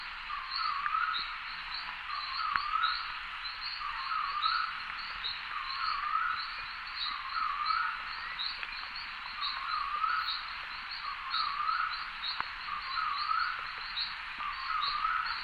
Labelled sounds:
Silky-tailed Nightjar (Antrostomus sericocaudatus)
- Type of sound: song
- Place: Campina Grande do Sul, Parana, Brazil
- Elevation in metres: 900
- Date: 2013-10-02 18:00